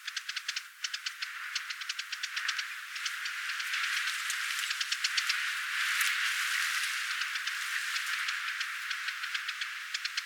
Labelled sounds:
Sardinian Warbler (Curruca melanocephala)
- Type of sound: alarm call